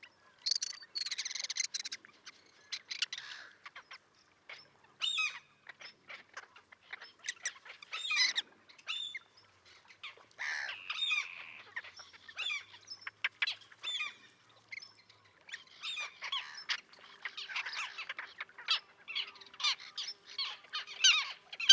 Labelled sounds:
Common Tern (Sterna hirundo)
- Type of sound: alarm call